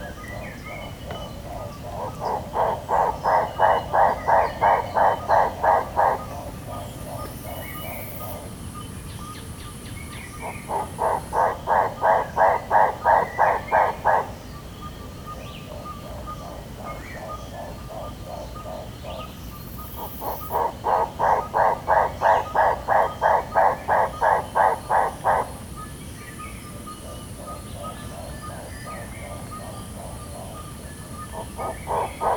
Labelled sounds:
Knysna Turaco (Tauraco corythaix)